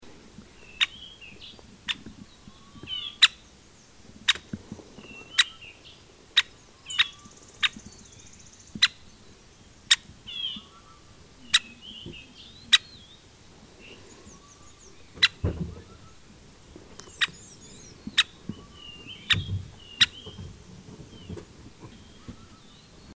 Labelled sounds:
Darjeeling Woodpecker (Dendrocopos darjellensis)
- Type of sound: call
- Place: Eaglenest Pass, Eaglenest WLS, Arunachal Pradesh, India
- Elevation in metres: 2800
- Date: 2019-04-23 06:30